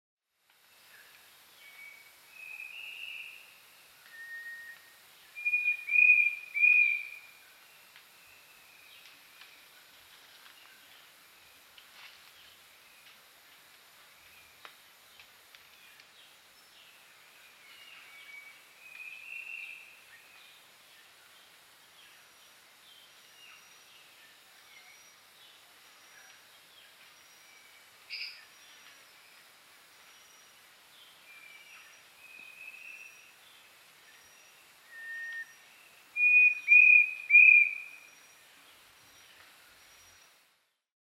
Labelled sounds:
Brush Cuckoo (Cacomantis variolosus)
- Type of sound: song
- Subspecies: addendus
- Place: Near Tohei, Kunua District, Autonomous Region of Bougainville, Papua New Guinea
- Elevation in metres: 250
- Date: 2019-10-20 10:00